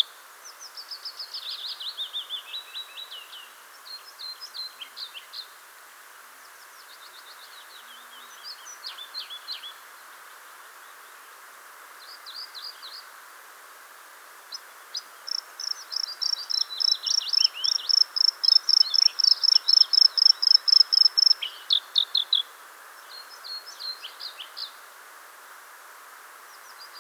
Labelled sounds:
Bluethroat (Luscinia svecica)
- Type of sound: song